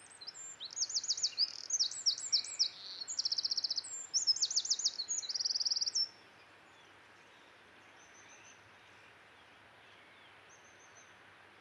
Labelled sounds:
Eurasian Wren (Troglodytes troglodytes)
- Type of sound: song